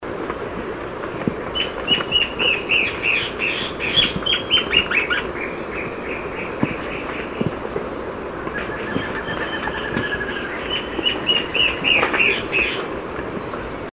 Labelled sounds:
Peruvian Warbling Antbird (Hypocnemis peruviana)
- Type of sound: duet
- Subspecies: saturata
- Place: Napo: Tena, Ecuador
- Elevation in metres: 500
- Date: 1990-11-08